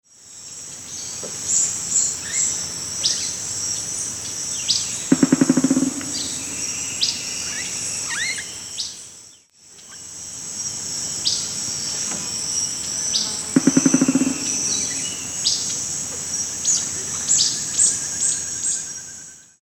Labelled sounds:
Guayaquil Woodpecker (Campephilus gayaquilensis)
- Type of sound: drumming
- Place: Esmeraldas: Humedal de Yalare, Ecuador
- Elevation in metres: 20
- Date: 2002-02-16 8:40